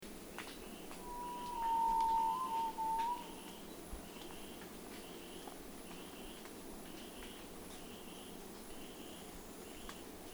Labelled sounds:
Red-legged Tinamou (Crypturellus erythropus)
- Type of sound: song
- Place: Saracá Taquera National Forest, State of Pará, Brazil
- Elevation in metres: 170
- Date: 2020-11-15 09:30